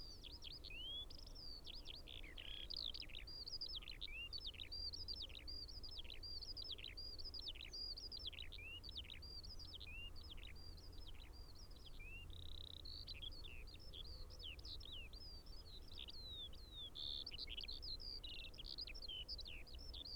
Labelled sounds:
Eurasian Skylark (Alauda arvensis)
- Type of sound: song